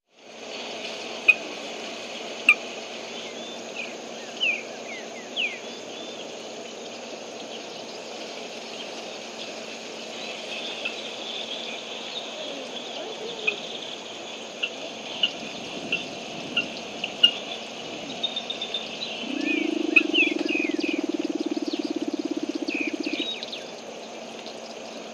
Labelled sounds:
Paint-billed Crake (Neocrex erythrops)
- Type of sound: song
- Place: Jaén area, Cajamarca, Peru
- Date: 2007-12-26 18:10
- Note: ID certainty 100%. (Archiv. tape 522 side A track 116 seq. A)